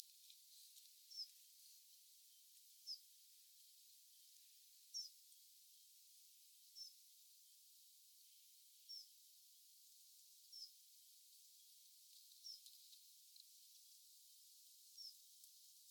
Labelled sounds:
Dunnock (Prunella modularis)
- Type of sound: call
- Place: Charchilla, Jura, Bourgogne-Franche-Comté, France
- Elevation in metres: 600
- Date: 2020-11-07 10:30